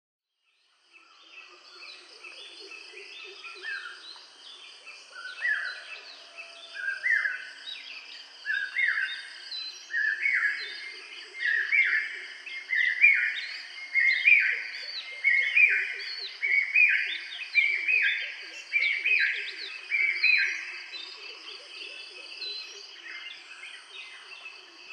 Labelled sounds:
Common Hawk-Cuckoo (Hierococcyx varius)